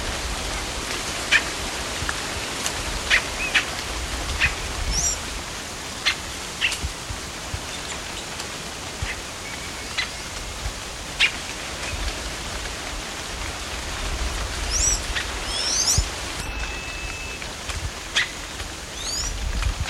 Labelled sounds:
Scarlet-throated Tanager (Compsothraupis loricata)
- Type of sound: call?